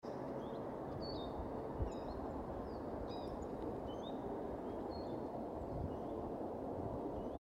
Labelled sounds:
Eurasian Siskin (Spinus spinus)
- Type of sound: alarm call, call
- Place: Gmina Pszczyna (near Pszczyna), pszczyński, śląskie, Poland
- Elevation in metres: 260
- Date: 2015-12-29 09:00